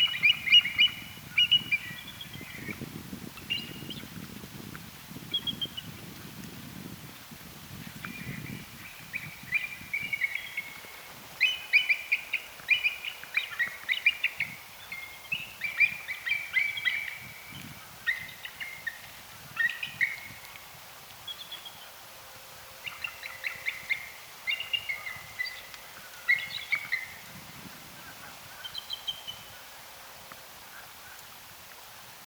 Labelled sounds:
Bald Eagle (Haliaeetus leucocephalus)
- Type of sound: call